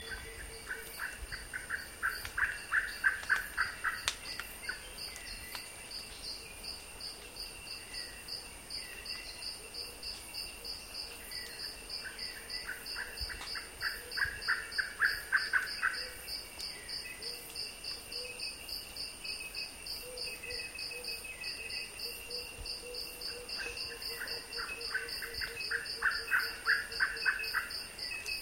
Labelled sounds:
Yellow-whiskered Greenbul (Eurillas latirostris)
- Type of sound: song
- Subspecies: congener
- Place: Parc National d'Azagny, Ivory Coast
- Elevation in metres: 10
- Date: 2016-09-17 09:20